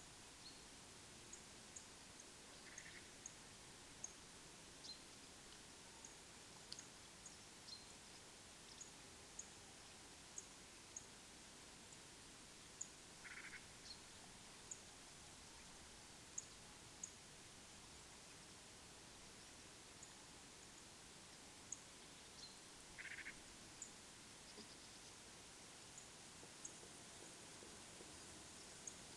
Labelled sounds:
Rustic Bunting (Emberiza rustica)